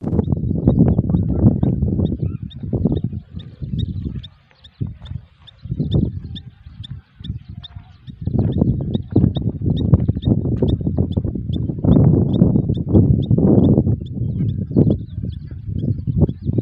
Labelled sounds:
Spur-winged Lapwing (Vanellus spinosus)
- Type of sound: call, flight call
- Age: adult
- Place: Nyumba ya mungu dam, Mwanga, Kilimanjaro Region, Tanzania
- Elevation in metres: 700
- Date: 2020-10-17 13:02